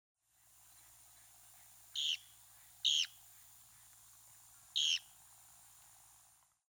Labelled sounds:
Loggerhead Shrike (Lanius ludovicianus)
- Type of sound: call
- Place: River Lakes Conservation Area near Viera, Brevard Co, Florida, United States
- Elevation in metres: 0
- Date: 2013-08-30 09:22